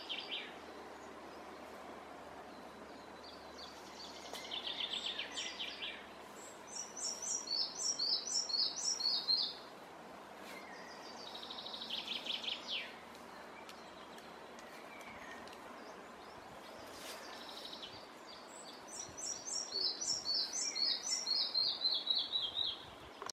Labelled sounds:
Red-breasted Flycatcher (Ficedula parva)
- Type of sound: song